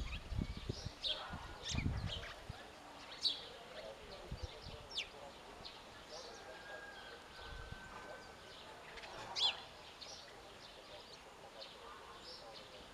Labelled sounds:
Eurasian Tree Sparrow (Passer montanus)